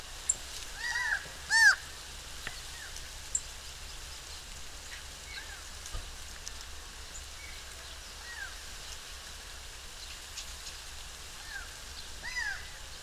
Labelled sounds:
Sinaloa Crow (Corvus sinaloae)
- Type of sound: call
- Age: adult
- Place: Cerca de Maviri, Ahome, Sinaloa, Mexico
- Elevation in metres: 0
- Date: 2020-01-14 11:00